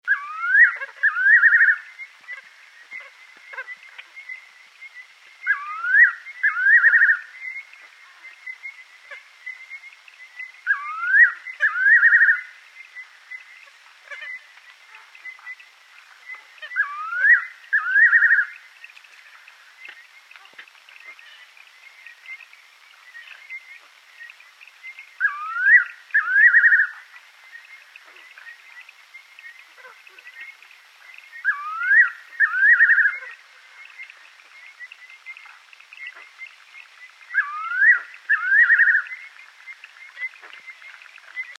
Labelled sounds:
Fiery-necked Nightjar (Caprimulgus pectoralis)
- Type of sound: song
- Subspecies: pectoralis
- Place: De Hoop Nature Reserve, South Africa
- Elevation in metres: 100
- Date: 2010-07-23 19:28